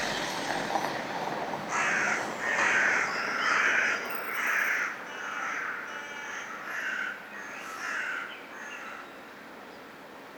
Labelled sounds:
Hooded Crow (Corvus cornix)
- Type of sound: call